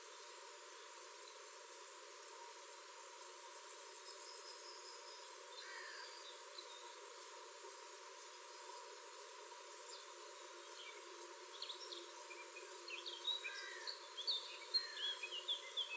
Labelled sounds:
Eurasian Blackcap (Sylvia atricapilla)
- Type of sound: song